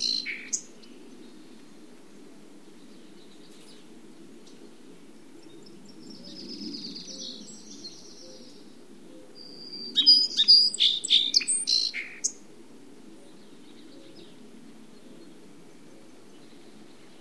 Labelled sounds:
Song Sparrow (Melospiza melodia)
- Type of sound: song